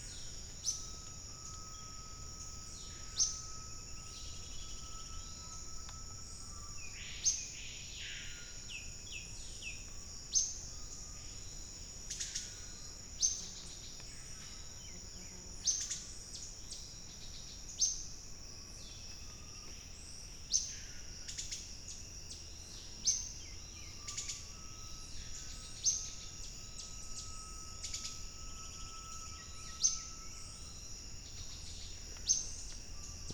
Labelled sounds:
Plain Xenops (Xenops minutus)
- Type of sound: call